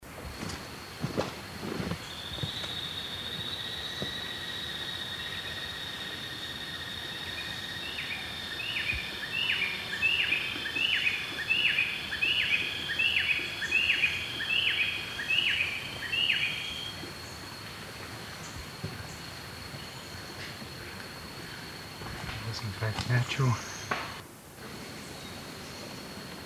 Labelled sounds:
Grey-breasted Wood Wren (Henicorhina leucophrys)
- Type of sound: song
- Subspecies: bangsi
- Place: Magdalena: San Lorenzo ridge, Sierra Nevada de Santa Marta, Colombia
- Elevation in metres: 1780
- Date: 2007-02-05 07:30